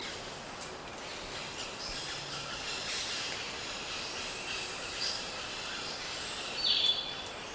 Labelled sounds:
Blood-eared Parakeet (Pyrrhura hoematotis)
- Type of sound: flight call
- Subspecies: inmarginata
- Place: Parque Nacional Yacambú, Lara, Venezuela
- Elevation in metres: 1800
- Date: 2011-04-02 09:00